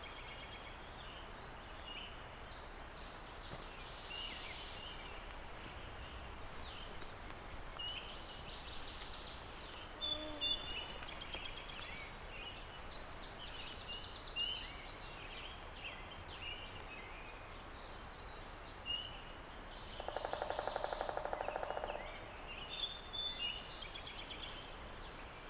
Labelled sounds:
American Three-toed Woodpecker (Picoides dorsalis)
- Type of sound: drumming
- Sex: female
- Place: Logging Creek Area GNP, Flathead County, Montana, United States
- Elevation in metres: 1000
- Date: 2016-06-18 13:57